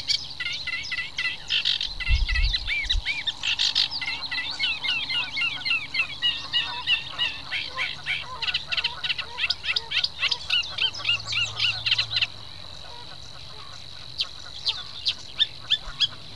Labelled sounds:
Eurasian Reed Warbler (Acrocephalus scirpaceus)
- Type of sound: song